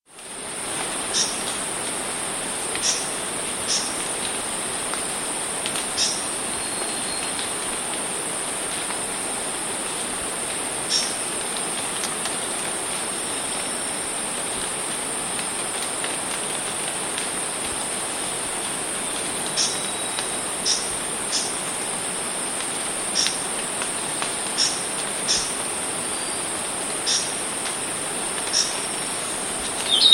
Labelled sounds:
Mountain Tailorbird (Phyllergates cucullatus)
- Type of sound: call, song
- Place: Gede Pangrango National Park, West Java Province, Java, Indonesia
- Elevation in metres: 1700
- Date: 2015-03-20 14:30